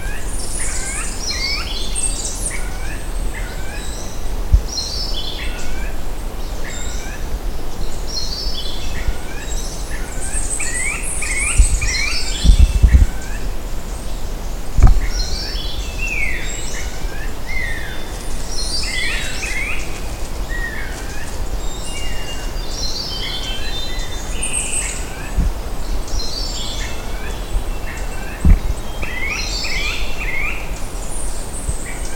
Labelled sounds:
Ruddy Foliage-gleaner (Clibanornis rubiginosus)
- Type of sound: call